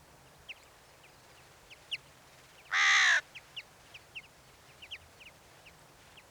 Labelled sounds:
Carrion Crow (Corvus corone)
- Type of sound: flight call
- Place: Armorique Natural Regional Park (near Ouessant), Finistère, Bretagne, France
- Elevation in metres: 30
- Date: 2018-10-30 09:00